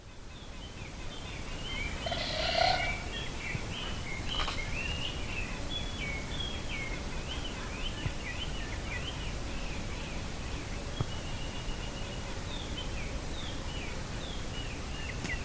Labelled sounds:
African Broadbill (Smithornis capensis)
- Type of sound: song
- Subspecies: conjunctus
- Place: Masuku Lodge, Choma, Southern, Zambia
- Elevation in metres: 1200
- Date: 2013-03-05 07:00
- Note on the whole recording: Singing every 17-20 seconds (0:02, 0:20, 0:37, 0:55, 1:15), in dense thickets along Masuku lodge access road. With C. Spottiswoode & students